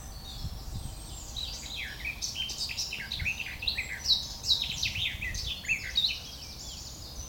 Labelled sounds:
Garden Warbler (Sylvia borin)
- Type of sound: song
- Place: Arrondissement de Lisieux (near Petiville), Calvados, Normandie, France
- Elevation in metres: 20
- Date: 2023-05-17 10:00